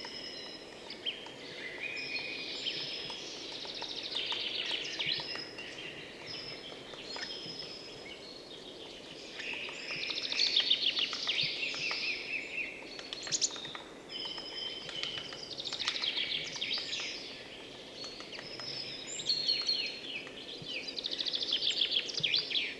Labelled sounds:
Great Spotted Woodpecker (Dendrocopos major)